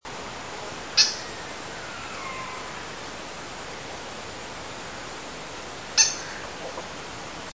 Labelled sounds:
Little Cuckoo (Coccycua minuta)
- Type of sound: song
- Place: Weg naar zee, Suriname
- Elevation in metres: 1
- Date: 1983-12-28